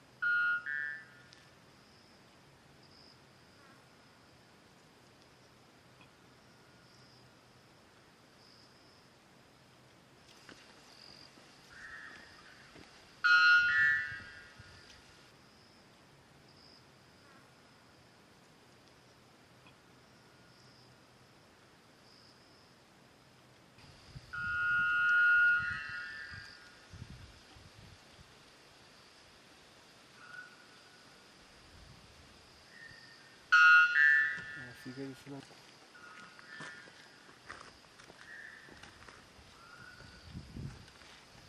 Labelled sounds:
White Bellbird (Procnias albus)
- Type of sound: song
- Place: FLONA de Carajás, Brazil
- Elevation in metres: 700
- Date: 2023-09-09 11:57